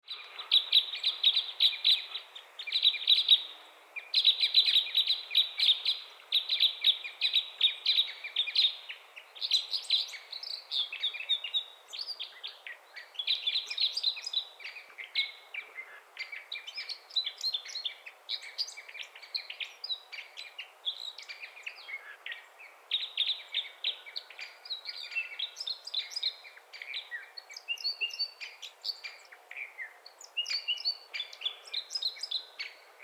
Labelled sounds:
Red Crossbill (Loxia curvirostra)
- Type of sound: call, excitement call, song
- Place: Gmina Wieczfnia Kościelna (near Cegielnia Lewicka), mławski, mazowieckie, Poland
- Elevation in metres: 160
- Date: 2014-02-10 12:00